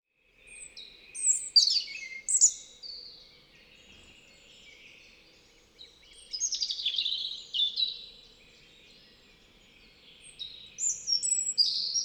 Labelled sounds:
European Robin (Erithacus rubecula)
- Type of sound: song
- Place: Belvis, Aude, Occitanie, France
- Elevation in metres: 1000
- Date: 2023-04-10 09:05
- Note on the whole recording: r05 + esm standard stereo (aom5024)